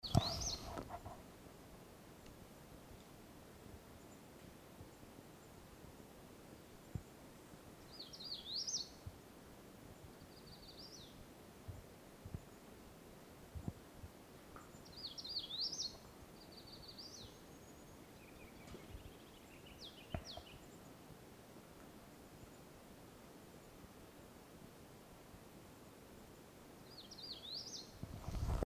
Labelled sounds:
Magnolia Warbler (Setophaga magnolia)
- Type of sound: song
- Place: Division No. 7, Subd. D (near Sandringham), Division No. 7, Newfoundland and Labrador, Canada
- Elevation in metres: 190
- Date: 2015-06-13 16:30
- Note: Recorded on Ochre Hill, Terra Nova National Park